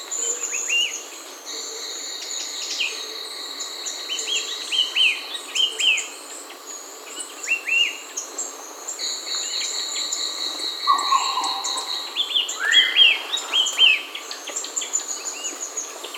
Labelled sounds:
Red-tailed Vanga (Calicalicus madagascariensis)
- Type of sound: song